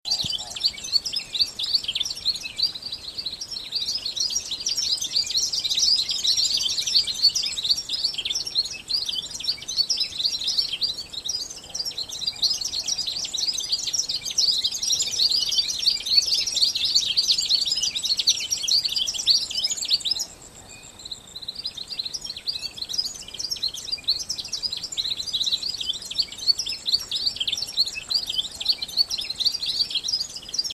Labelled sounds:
Tacazze Sunbird (Nectarinia tacazze)
- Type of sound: song
- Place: Mount Kenya National Park, Noru Moru Road Gate, Kenya
- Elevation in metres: 2557
- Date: 2011-04-23